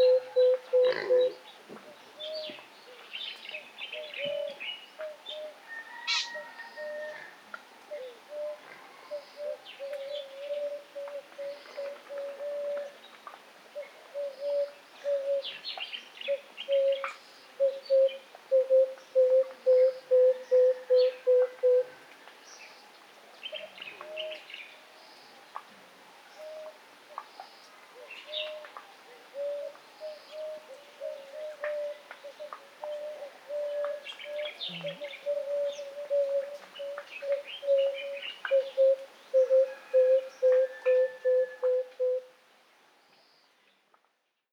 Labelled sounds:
Blue-spotted Wood Dove (Turtur afer)
- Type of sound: song